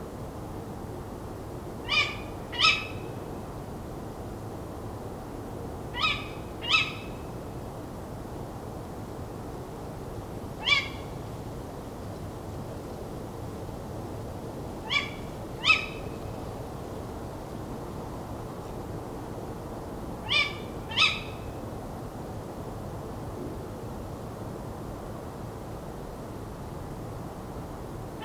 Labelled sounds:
Tawny Owl (Strix aluco)
- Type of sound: call